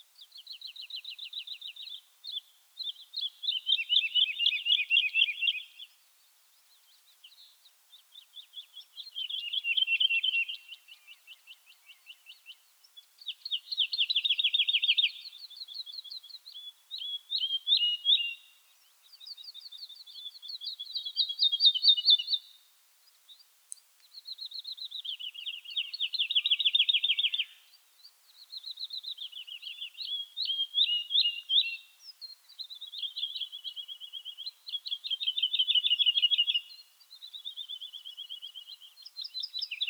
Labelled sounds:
Woodlark (Lullula arborea)
- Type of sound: song